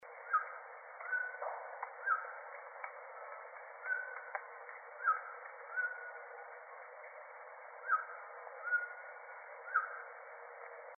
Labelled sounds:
White-throated Toucan (Ramphastos tucanus)
- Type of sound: song
- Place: Solano, Caquetá, Colombia
- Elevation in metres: 200
- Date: 2020-12-12 07:00